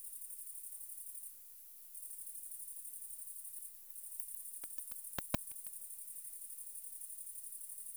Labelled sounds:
Great Green Bush-cricket (Tettigonia viridissima)
- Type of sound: calling song
- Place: Plasmolen, Riethorsterweg, Netherlands
- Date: 2023-07-08